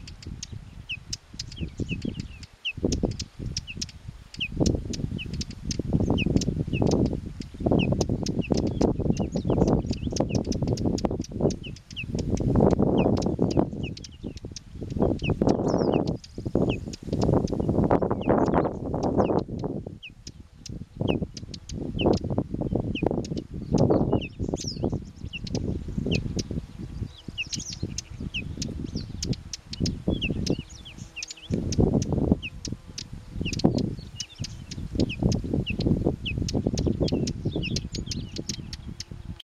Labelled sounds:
Whinchat (Saxicola rubetra)
- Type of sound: song